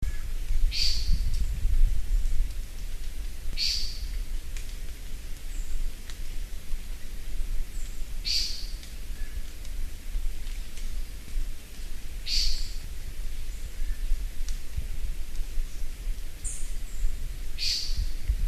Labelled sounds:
Pale-browed Treehunter (Cichlocolaptes leucophrus)
- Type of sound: call
- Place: RPPN Prima Luna, Nova Trento, Santa Catarina, Brazil
- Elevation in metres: 600
- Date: 2010-03-25 08:20